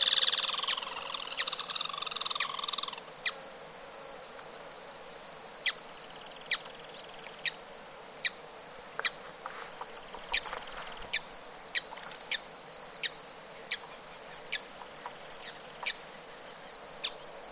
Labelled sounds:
Yellow-chinned Spinetail (Certhiaxis cinnamomeus)
- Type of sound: song